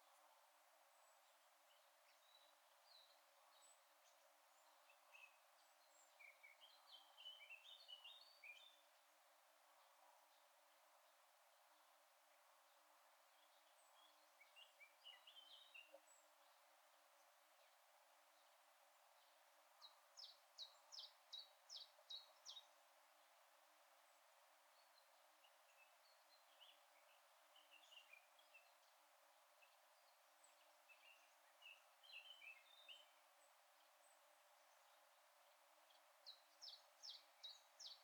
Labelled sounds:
Common Chiffchaff (Phylloscopus collybita)